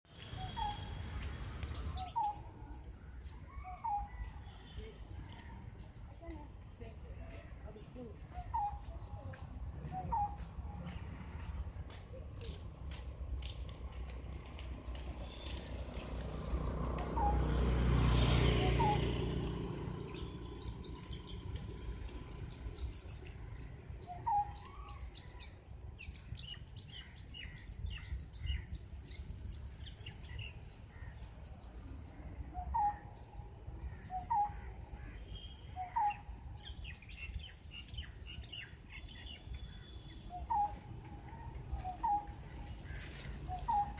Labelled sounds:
Lineated Barbet (Psilopogon lineatus)
- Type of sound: call
- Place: IIT Guwahati Helipad (near Guwahati), Kamrup, Assam, India
- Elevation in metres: 60
- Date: 2018-04-23 14:00